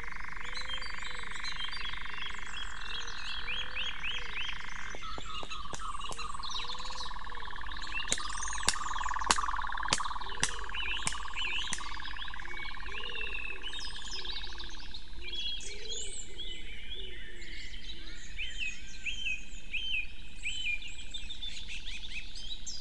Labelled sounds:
European Nightjar (Caprimulgus europaeus)